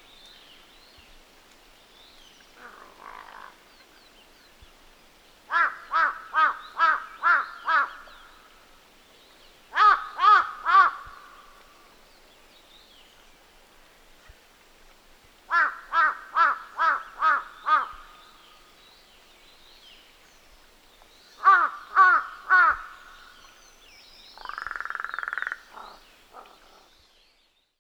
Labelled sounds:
Large-billed Crow (Corvus macrorhynchos)